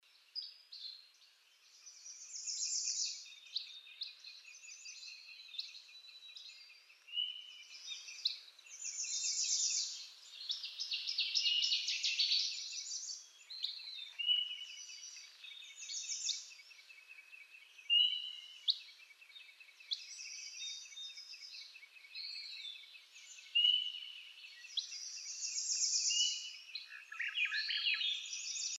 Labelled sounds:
American Dusky Flycatcher (Empidonax oberholseri)
- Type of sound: call, song
- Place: Tyhee Lake Provincial Park, near Telkwa, British Columbia, Canada
- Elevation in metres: 500
- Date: 2014-06-22 05:41
- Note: sil-lick call at start, then regular wit calls